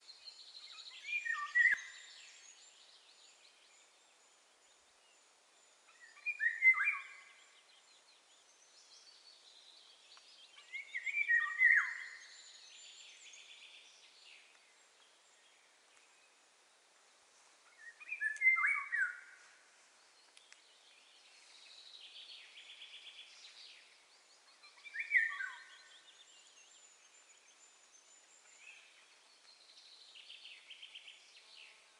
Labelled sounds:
Eurasian Golden Oriole (Oriolus oriolus)
- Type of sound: call, song
- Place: Heidekreis (near Osterheide), Niedersachsen, Germany
- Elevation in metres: 60
- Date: 2016-05-29 09:30